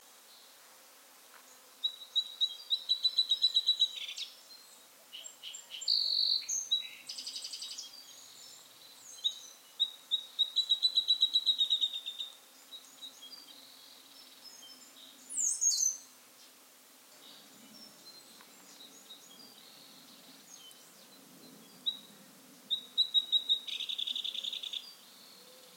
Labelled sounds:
Abert's Towhee (Melozone aberti)
- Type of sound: song
- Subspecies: dumeticola
- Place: Bill Williams River NWR, Arizona, United States
- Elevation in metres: 150
- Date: 2013-04-15 07:20
- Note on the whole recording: Singing in a dense stand of tamarisk. A singing Song Sparrow is prominent throughout this recording. Several songs were cut out after the second towhee song (actually after the Brown-headed Cowbird) when the towhee and sparrow were overlapping completely